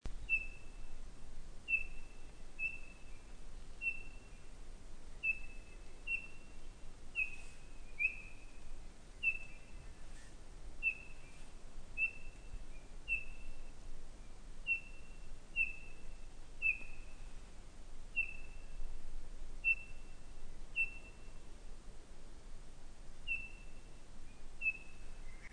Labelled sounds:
Giant Nuthatch (Sitta magna)
- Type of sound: song
- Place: Doi Lang, Fang District, Chiang Mai, Thailand
- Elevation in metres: 1600
- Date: 2019-01-01 07:00